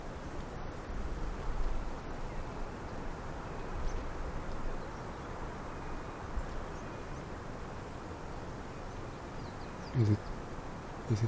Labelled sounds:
Golden-crowned Tanager (Iridosornis rufivertex)
- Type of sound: call
- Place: PNN Chingaza, sector Palacio, Colombia
- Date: 2005-06-21 6:30
- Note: Reclamos